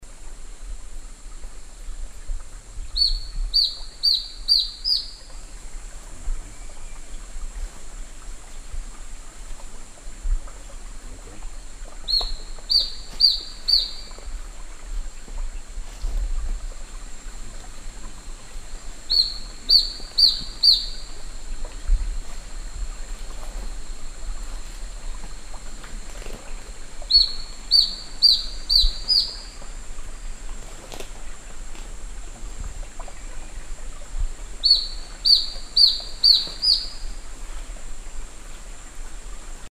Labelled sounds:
Magdalena Antbird (Sipia palliata)
- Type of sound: song
- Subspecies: palliata
- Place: RNA El Paujil, Serrania de las Quinchas, Santander, Colombia
- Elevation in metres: 220
- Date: 2007-06-11 08:19